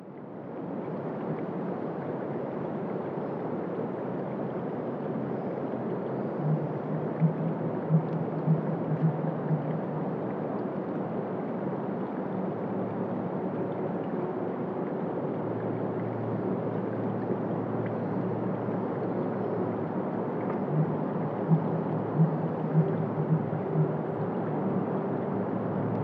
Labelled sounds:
Sooty Grouse (Dendragapus fuliginosus)
- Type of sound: song
- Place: Silver Falls SP SW, Marion County, Oregon, United States
- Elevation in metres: 550
- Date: 2018-04-14 13:52